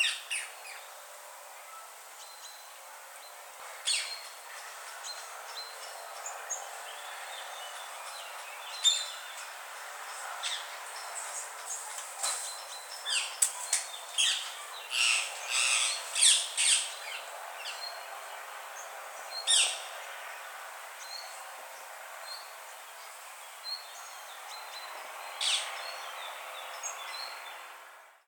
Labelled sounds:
Rose-ringed Parakeet (Psittacula krameri)
- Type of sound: call